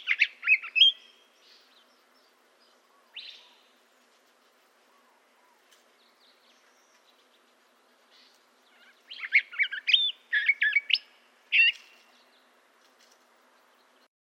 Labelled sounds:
Curve-billed Thrasher (Toxostoma curvirostre)